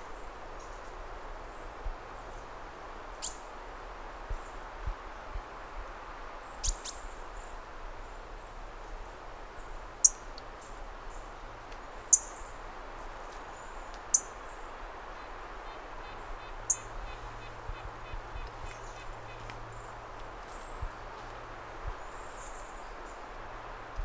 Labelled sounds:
Orange-crowned Warbler (Leiothlypis celata)
- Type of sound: call